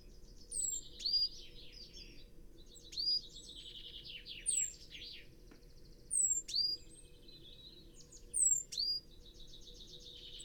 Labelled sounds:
Coal Tit (Periparus ater)